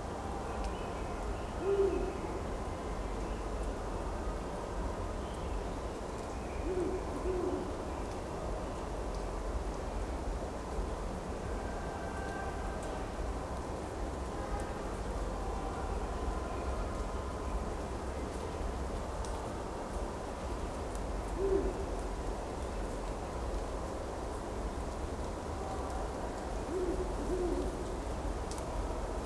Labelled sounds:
Ural Owl (Strix uralensis)